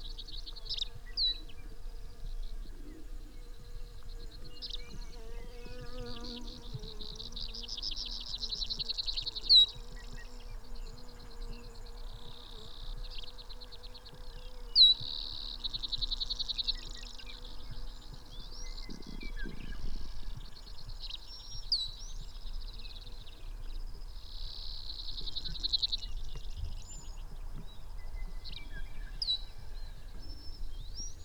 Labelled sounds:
Brewer's Sparrow (Spizella breweri)
- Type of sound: song